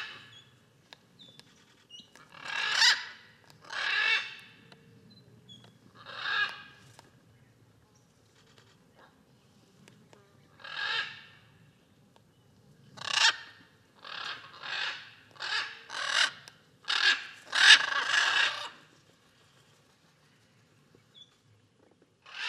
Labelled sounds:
Military Macaw (Ara militaris)
- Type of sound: call